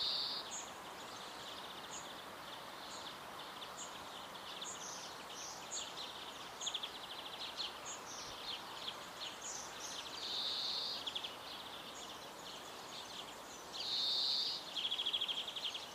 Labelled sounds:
European Greenfinch (Chloris chloris)